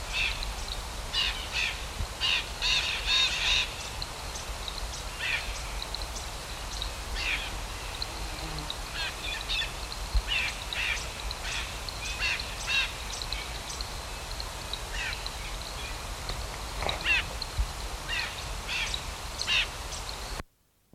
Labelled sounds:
Golden-plumed Parakeet (Leptosittaca branickii)
- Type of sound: call